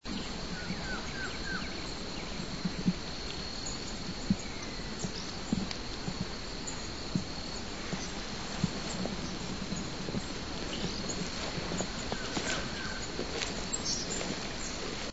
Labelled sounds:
Masked Trogon (Trogon personatus)
- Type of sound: song
- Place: Apa Apa forest, near Chulumani, Bolivia
- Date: 2000-10-13